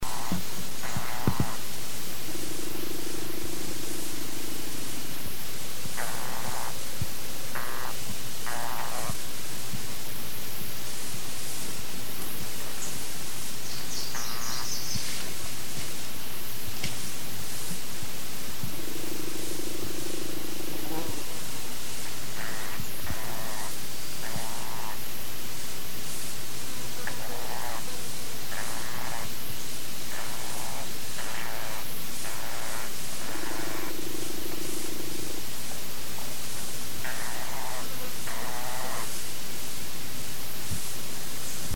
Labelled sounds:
Scarlet-banded Barbet (Capito wallacei)
- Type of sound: call, song
- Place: Cerro de Cinco Puntos, Loreto dept., Peru
- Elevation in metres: 1400
- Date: 1996-08-05 10:55
- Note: Natural song from a pair in a mixed-species flock in cloud forest. Not observed while singing